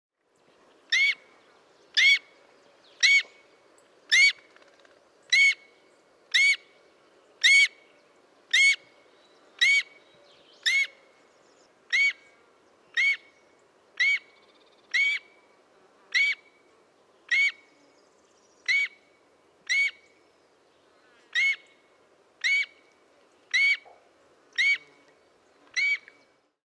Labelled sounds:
Spot-winged Falconet (Spiziapteryx circumcincta)
- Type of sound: call
- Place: North-east of Taco Pozo, Chaco, Argentina
- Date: 2013-10-23 09:00